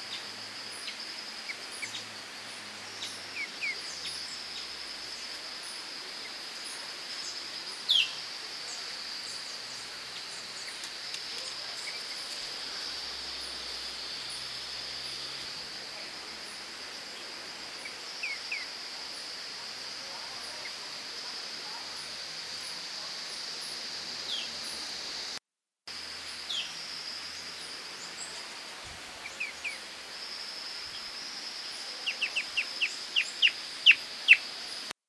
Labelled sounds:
Rufous-margined Antwren (Herpsilochmus rufimarginatus)
- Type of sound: call, various different calls
- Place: Ubatuba, SP. Praia Vermelha do Sul, Brazil
- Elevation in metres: 10
- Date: 2016-02-13 17:00